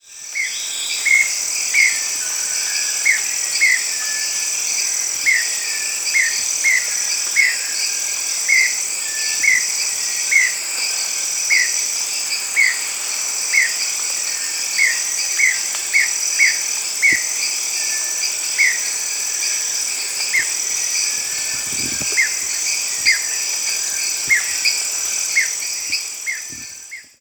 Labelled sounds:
White-fronted Manakin (Lepidothrix serena)
- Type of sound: song
- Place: Kourou, piste de la Montagne Plomb, French Guiana
- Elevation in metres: 10
- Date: 2020-01-13 16:30